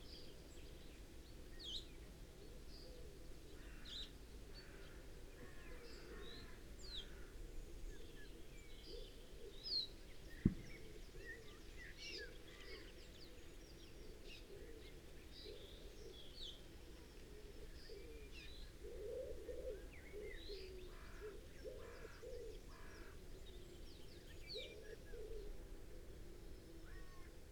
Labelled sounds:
Willow Warbler (Phylloscopus trochilus)